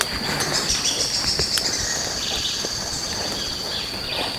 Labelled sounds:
Buff-browed Foliage-gleaner (Syndactyla rufosuperciliata)
- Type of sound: song
- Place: PP Urugua-i, Misiones, Argentina
- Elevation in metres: 320
- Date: 2018-12-01 07:00